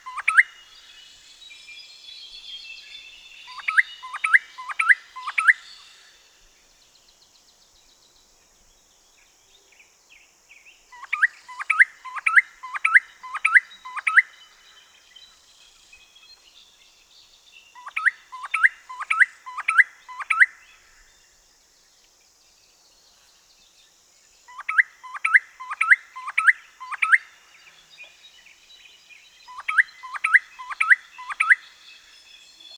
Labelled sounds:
Spotted Wren (Campylorhynchus gularis)
- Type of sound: song